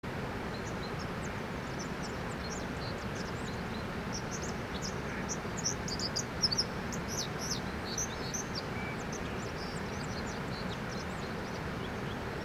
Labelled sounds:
White-throated Dipper (Cinclus cinclus)
- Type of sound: song
- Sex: male
- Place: Lerik, Lerik, Ardabil Province, Azerbaijan
- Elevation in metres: 1300
- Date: 2019-04-01 08:00